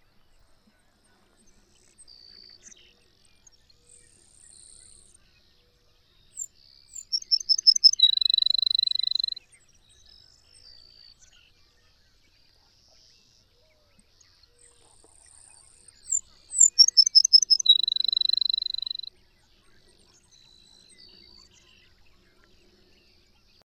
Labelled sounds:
Baird's Sparrow (Centronyx bairdii)
- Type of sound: song